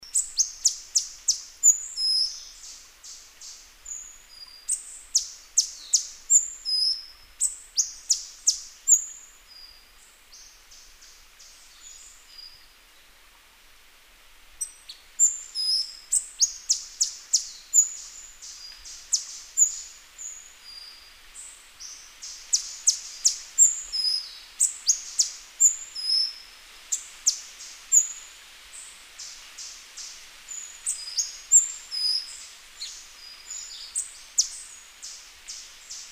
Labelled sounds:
Scaly-breasted Hummingbird (Phaeochroa cuvierii)
- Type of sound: song
- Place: Chan Chich lodge, Belize
- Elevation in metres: 140
- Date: 2019-03-07 13:45